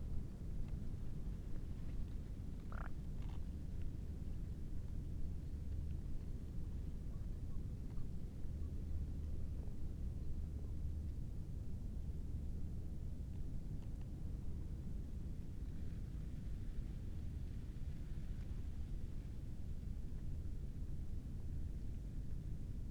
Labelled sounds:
Common Frog (Rana temporaria)
- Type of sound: advertisement call